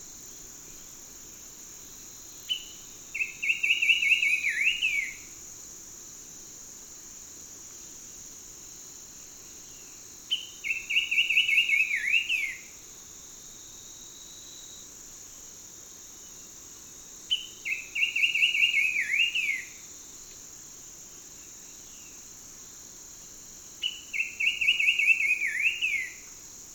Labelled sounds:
Rufous-backed Sibia (Leioptila annectens)